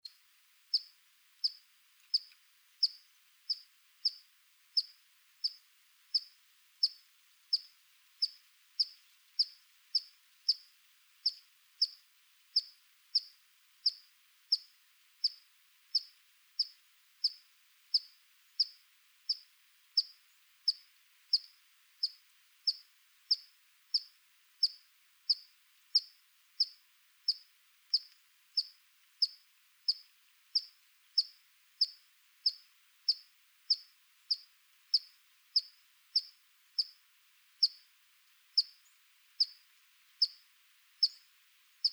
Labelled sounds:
Rivoli's Hummingbird (Eugenes fulgens)
- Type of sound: call, song, song call series
- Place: Portal, Arizona, United States
- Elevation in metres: 1400
- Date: 2011-01-05 07:32